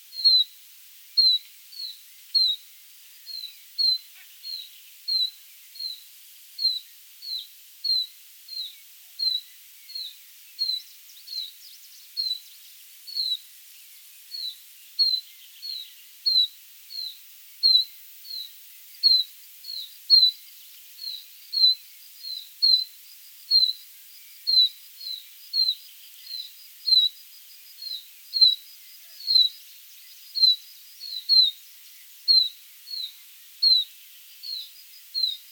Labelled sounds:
Mountain Chiffchaff (Phylloscopus sindianus)